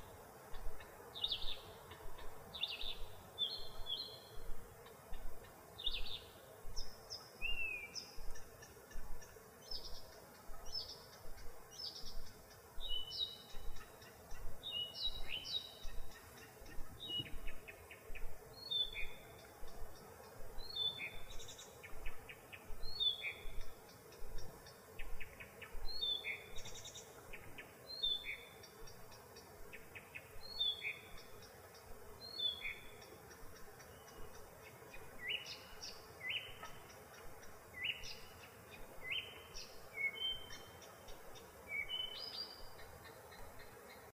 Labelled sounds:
Blyth's Reed Warbler (Acrocephalus dumetorum)
- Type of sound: song